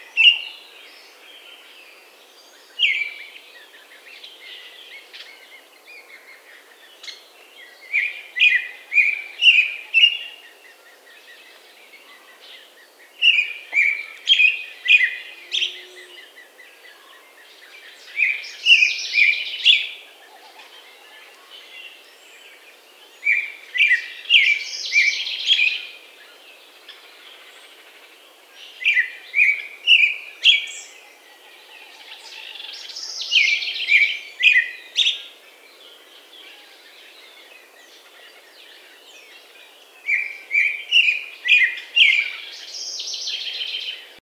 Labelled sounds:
American Robin (Turdus migratorius)
- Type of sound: song